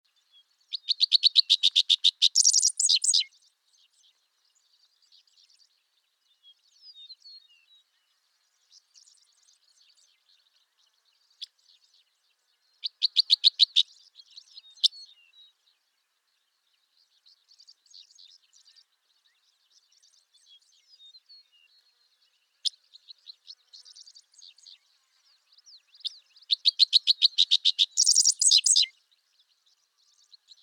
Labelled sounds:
Dickcissel (Spiza americana)
- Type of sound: song
- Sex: male
- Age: adult
- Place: Prairie State Park, MO, United States
- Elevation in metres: 260
- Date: 2023-05-08 18:48
- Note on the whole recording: singing from an exposed perch on top of a 1 m forb in unburned (in about 3 years) prairie, taking off at the end